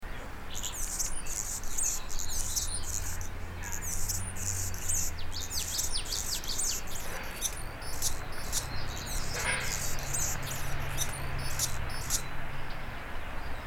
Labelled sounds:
Anna's Hummingbird (Calypte anna)
- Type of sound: song
- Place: Swan Lake, Victoria, Vancouver Island, BC, Canada
- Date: 2013-04-30 10:43